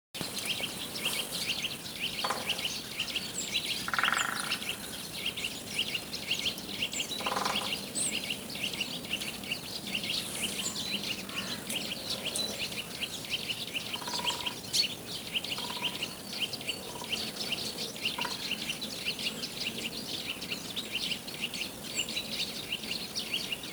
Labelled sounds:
Great Spotted Woodpecker (Dendrocopos major)
- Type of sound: drumming
- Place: Bratislava, Bratislava IV, Bratislava Region, Slovakia
- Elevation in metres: 140
- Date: 2022-01-26 11:00